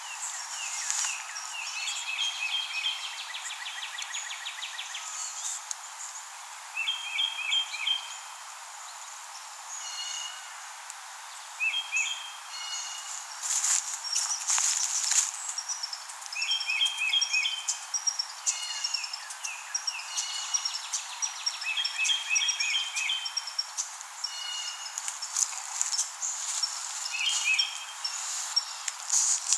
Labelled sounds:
Tufted Titmouse (Baeolophus bicolor)
- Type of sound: song
- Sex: male
- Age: adult
- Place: Ella Sharp Park, Jackson City, Jackson County, Michigan, United States
- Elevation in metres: 280
- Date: 2024-03-12 13:21
- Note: Recorded with Samsung Galaxy S20 using Merlin app; edited and amplified with Audacity